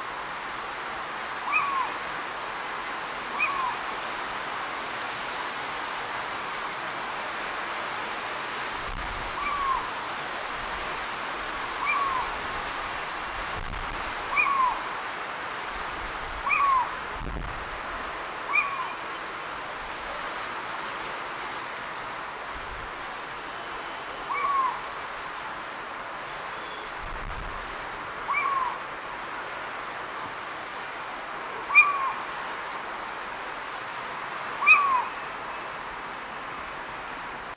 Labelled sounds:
Little Owl (Athene noctua)
- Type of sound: song